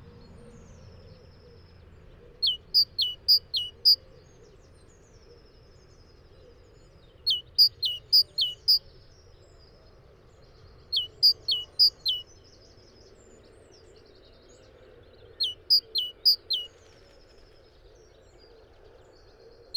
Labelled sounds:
Great Tit (Parus major)
- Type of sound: song